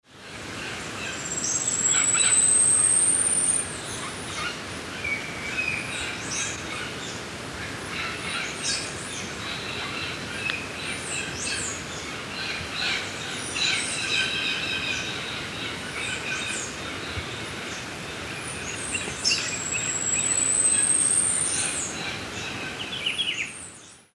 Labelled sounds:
Brown-capped Whitestart (Myioborus brunniceps)
- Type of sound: song
- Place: Jujuy: 4 km WNW monolith in PN Calilegua, Argentina
- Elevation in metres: 1500
- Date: 2000-02-04 09:35
- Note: Tape ref. A 309-314